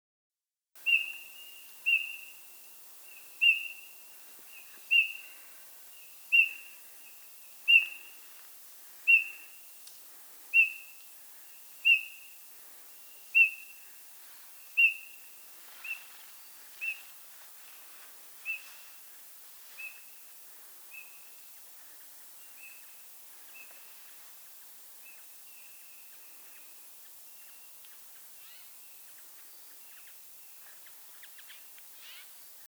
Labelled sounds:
Eurasian Bullfinch (Pyrrhula pyrrhula)
- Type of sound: call
- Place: Flachtenbergmoor, near Gut Kerschlach, Weilheim-Schongau, Oberbayern, Bayern, Germany
- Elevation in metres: 700
- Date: 2020-11-10 16:06
- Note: two Bullfinches, one in the foreground, call a half hour before dust begins, probably a pair